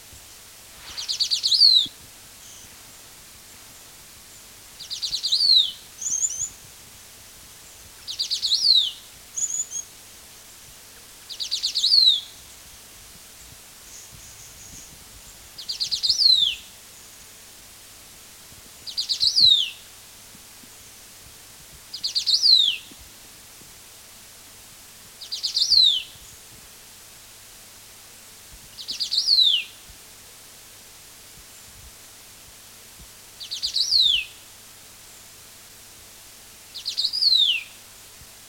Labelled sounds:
Streaked Laughingthrush (Trochalopteron lineatum)
- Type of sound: song
- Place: Godawari, Lalitpur, Bagmati Province, Nepal
- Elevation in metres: 2500
- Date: 1986-12-28 11:20
- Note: One in bushes above the road. On open slope with bushes, grass and bamboo at edge of forest